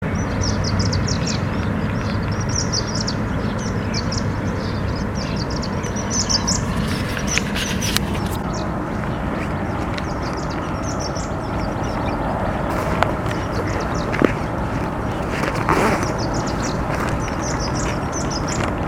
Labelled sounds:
Grey-breasted Prinia (Prinia hodgsonii)
- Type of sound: song
- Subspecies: erro
- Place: Tambon Hua Hin, Amphoe Hua Hin, Chang Wat Prachuap Khiri Khan, Thailand
- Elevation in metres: 10
- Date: 2016-01-19 08:30